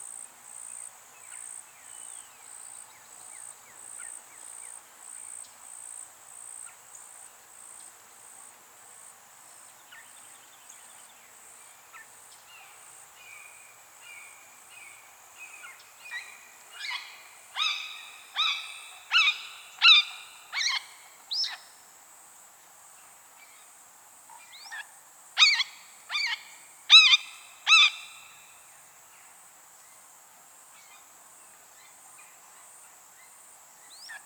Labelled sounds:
Red-shouldered Hawk (Buteo lineatus)
- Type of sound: flight call